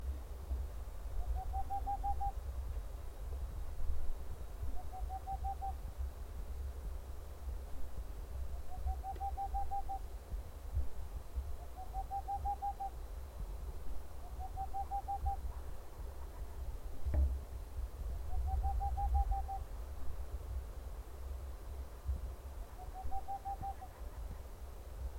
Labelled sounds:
Boreal Owl (Aegolius funereus)
- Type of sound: song
- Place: Straumsbukta, Norway
- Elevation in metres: 20
- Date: 2010-01-21 23:00
- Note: Behringer C-2 in telinga parabol